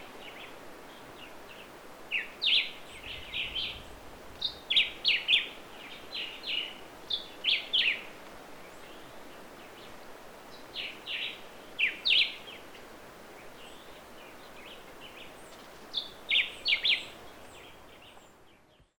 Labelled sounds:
Black-whiskered Vireo (Vireo altiloquus)
- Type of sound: song